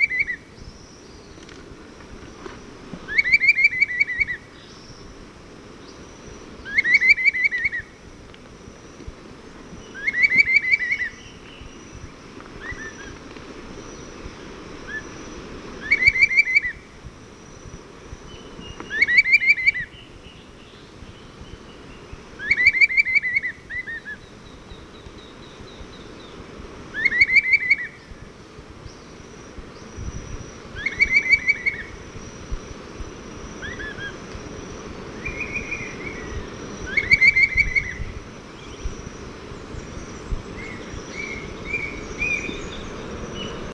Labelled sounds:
Bright-rumped Attila (Attila spadiceus)
- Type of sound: call